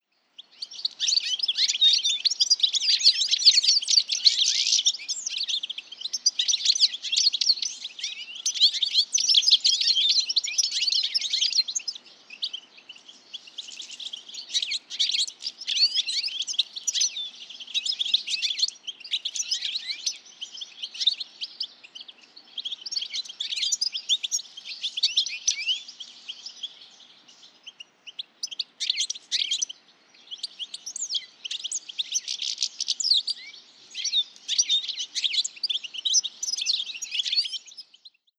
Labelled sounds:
European Goldfinch (Carduelis carduelis)
- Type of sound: call
- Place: Umeå stad, Västerbottens län, Sweden
- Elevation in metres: 10
- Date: 2021-11-01 14:00
- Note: 23 birds feeding together